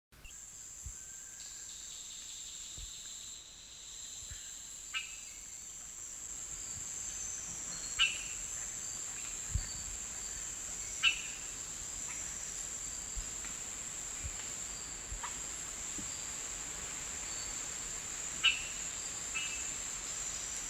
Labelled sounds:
Pristimantis chiastonotus
- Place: Brokopondo, Brownsberg, Suriname
- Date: 1968-11-11 18:15
- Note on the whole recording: The spoken text of Hoogmoed has been pasted behind the sound fragment. ID by Hoogmoed: Eleutherodactylus chiastonotus